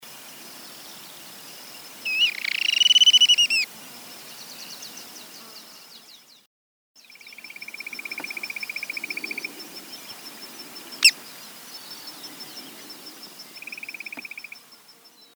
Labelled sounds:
Grey-backed Tachuri (Polystictus superciliaris)
- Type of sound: call, song
- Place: Parque Nacional Serra da Canastra, São Roque de Minas, MG, Brazil
- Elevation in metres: 1350
- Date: 2002-10-31 16:02
- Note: Cerrado. In scattered trees along a dry stream. Song and one call by a male, some time after a whistled imitation of Ferruginous Pygmy-Owl. The female was present but silent. This is Call B in our DVD-ROM 'Birds of Brazil'